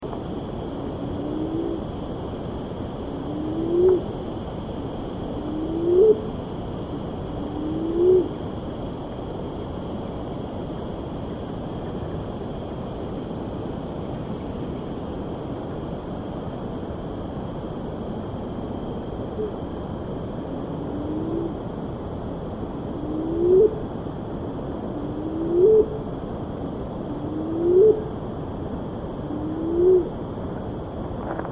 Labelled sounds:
Malagasy Turtle Dove (Nesoenas picturatus)
- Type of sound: Call
- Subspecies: picturatus
- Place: Ampijoroa Station, Ankarafonsika NP, Mahajanga Prov., Madagascar
- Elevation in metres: 120
- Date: 2010-11-22 17:20